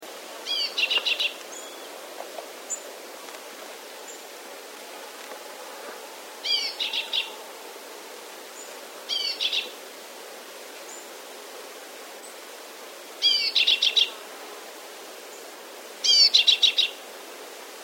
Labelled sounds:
Orange-bellied Euphonia (Euphonia xanthogaster)
- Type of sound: song
- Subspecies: ruficeps
- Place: Serranías Beu & Chepete, Pilón Lajas Biosphere R., La Paz, Bolivia
- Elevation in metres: 750
- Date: 1995-12-03 9:38
- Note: At about 1000 m